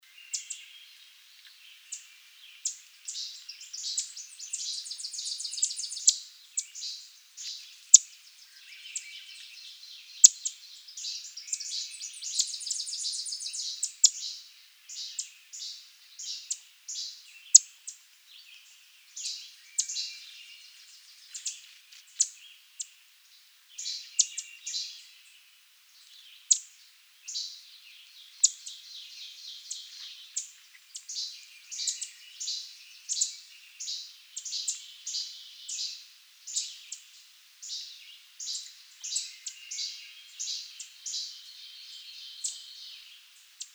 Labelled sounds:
Tennessee Warbler (Leiothlypis peregrina)
- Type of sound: call
- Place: Luyben Mainline Access Road, Liard Highway, British Columbia, Canada
- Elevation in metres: 600
- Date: 2014-06-16 08:28
- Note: two birds were calling; some over-recorded, but some calls are good